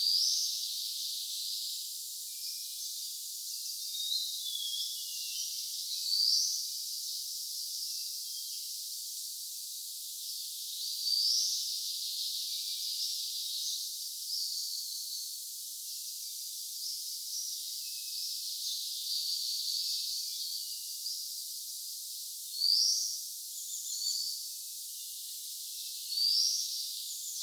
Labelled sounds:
Chapin's Apalis (Apalis chapini)
- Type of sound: song